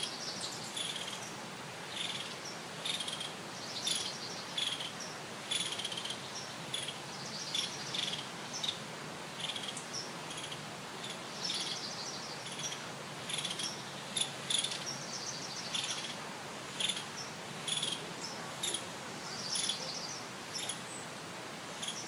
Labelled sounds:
Nuttall's Woodpecker (Dryobates nuttallii)